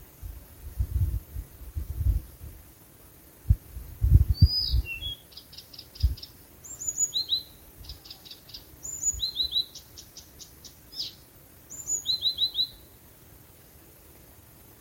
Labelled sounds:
Blyth's Reed Warbler (Acrocephalus dumetorum)
- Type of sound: song